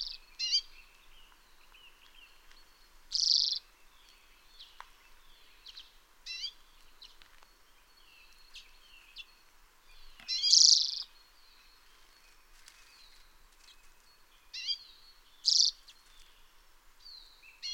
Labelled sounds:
Lesser Redpoll (Acanthis cabaret)
- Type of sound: song